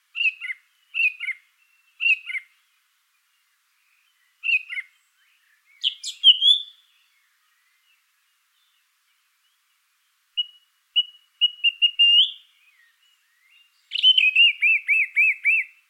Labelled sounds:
Song Thrush (Turdus philomelos)
- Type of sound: song